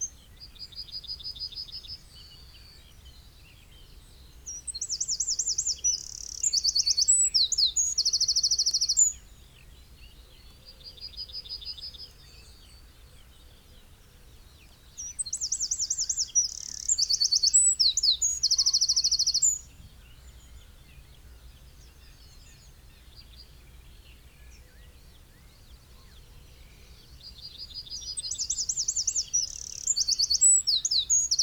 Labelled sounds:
Eurasian Wren (Troglodytes troglodytes)
- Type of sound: song